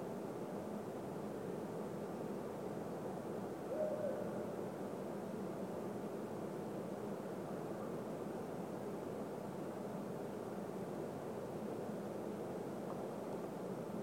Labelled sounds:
Himalayan Owl (Strix nivicolum)
- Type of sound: song